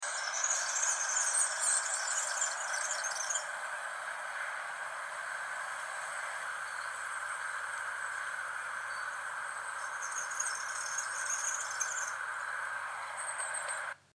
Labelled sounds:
Variegated Fairywren (Malurus lamberti)
- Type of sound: song
- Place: Seal Rocks, New South Wales, Australia
- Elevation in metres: 20
- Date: 2012-12-28 08:00
- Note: A male calling several times from a small group of birds